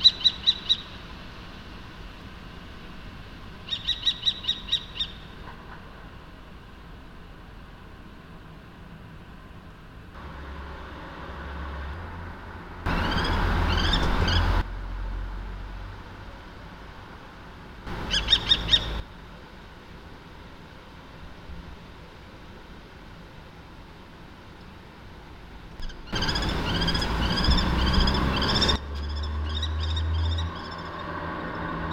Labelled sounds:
Common Kestrel (Falco tinnunculus)